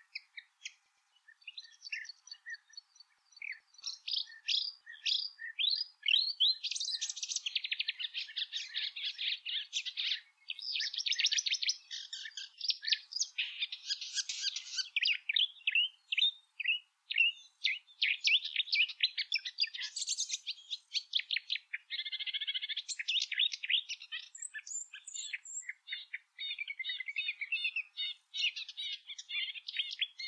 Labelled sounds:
Marsh Warbler (Acrocephalus palustris)
- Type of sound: song